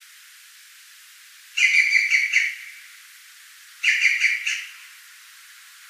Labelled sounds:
European Green Woodpecker (Picus viridis)
- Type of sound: song
- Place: Augsburg, Lech km 47, 0--km 50, 4, Germany
- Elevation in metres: 500
- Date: 2013-09-21 19:00
- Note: in mixed forest with high rate of bushes - sound was trapped